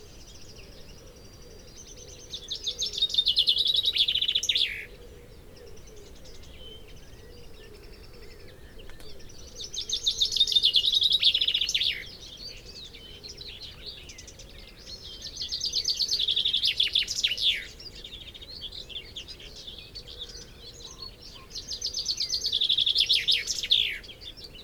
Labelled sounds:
Common Chaffinch (Fringilla coelebs)
- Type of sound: song